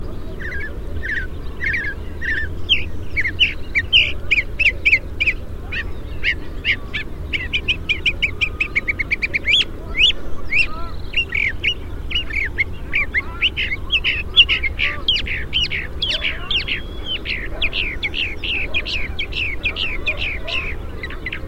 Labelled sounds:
Northern Mockingbird (Mimus polyglottos)
- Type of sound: song
- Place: Oaxaca, Oaxaca, Oaxaca, Mexico
- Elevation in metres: 1700
- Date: 2014-03-04 08:00